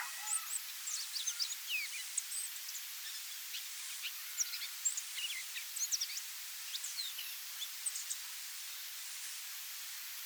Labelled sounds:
Blue-grey Gnatcatcher (Polioptila caerulea)